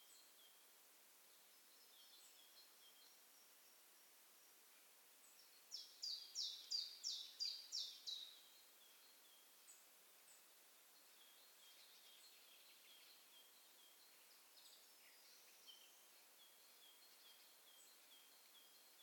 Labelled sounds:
Common Chiffchaff (Phylloscopus collybita)
- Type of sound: song